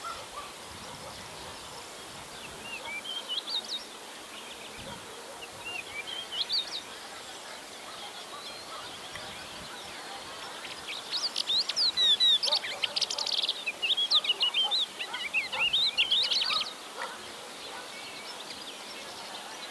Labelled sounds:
Thekla's Lark (Galerida theklae)
- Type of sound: song